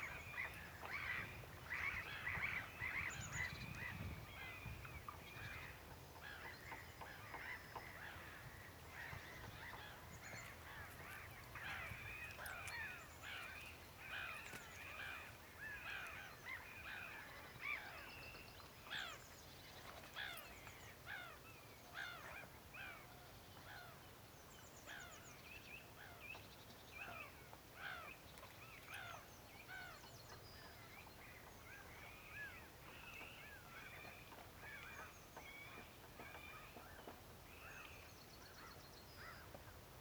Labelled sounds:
Black-headed Gull (Chroicocephalus ridibundus)